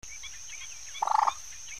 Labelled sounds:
Common Moorhen (Gallinula chloropus)
- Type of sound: call
- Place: brazo del este, sevilla, andalucía, Spain
- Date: 2016-03-29